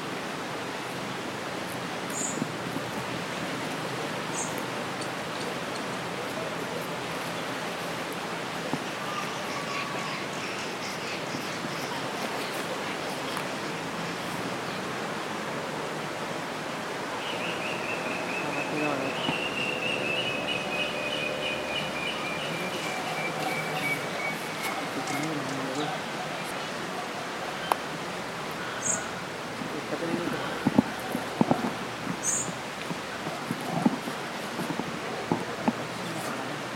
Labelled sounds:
Plumbeous-backed Thrush (Turdus reevei)
- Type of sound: call